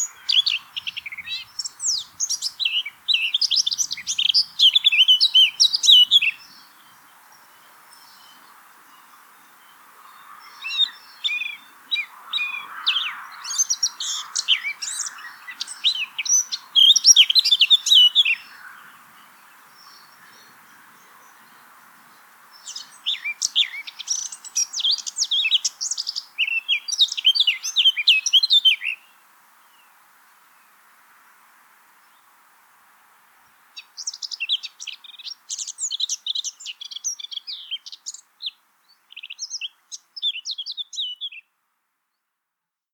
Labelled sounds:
Eurasian Blackcap (Sylvia atricapilla)
- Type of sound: song